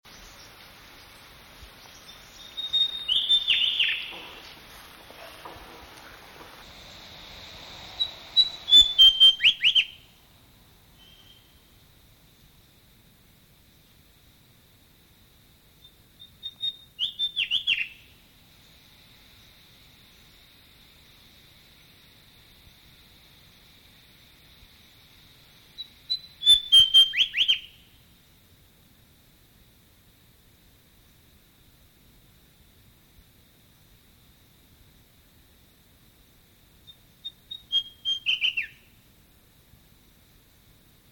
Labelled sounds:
Grey-bellied Tesia (Tesia cyaniventer)
- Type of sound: song
- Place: Lava, Darjeeling, West Bengal, India
- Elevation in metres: 700
- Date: 2003-04-15 10:30